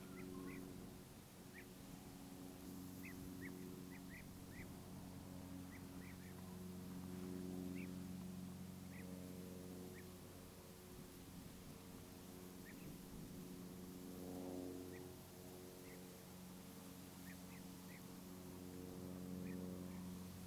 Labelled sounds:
European Bee-eater (Merops apiaster)
- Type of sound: flight call
- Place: Roc de Conilhac (near Gruissan), Aude, Occitanie, France
- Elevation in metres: 20
- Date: 2022-09-03 10:00